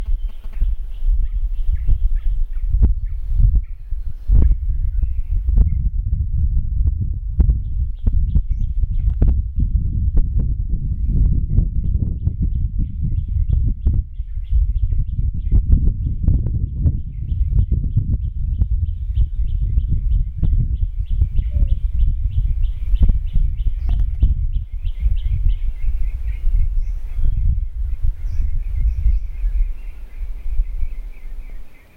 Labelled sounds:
Olive-breasted Greenbul (Arizelocichla kikuyuensis)
- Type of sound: call
- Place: Castle Lodge Mount Kenya, Kenya
- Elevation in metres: 2100
- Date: 2023-04-03 16:00